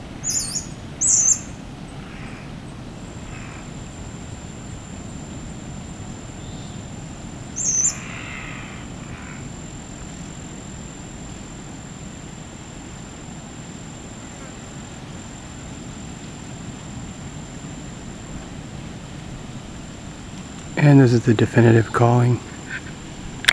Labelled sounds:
Kuhl's Lorikeet (Vini kuhlii)